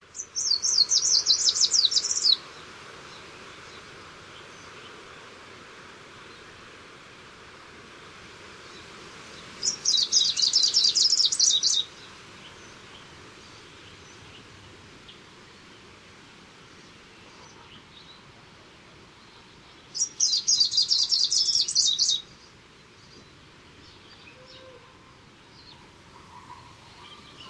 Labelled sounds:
Greenish Warbler (Phylloscopus trochiloides)
- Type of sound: song
- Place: Gmina Trzcianne (near Zubole), moniecki, podlaskie, Poland
- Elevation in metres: 120
- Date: 2011-05-25 07:00